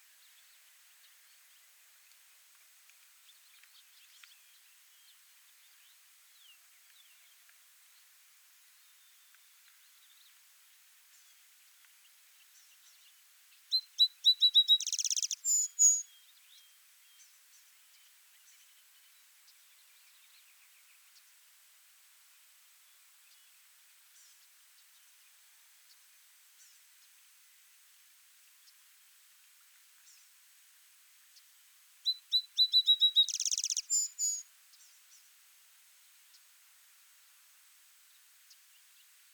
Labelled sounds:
Song Sparrow (Melospiza melodia)
- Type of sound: song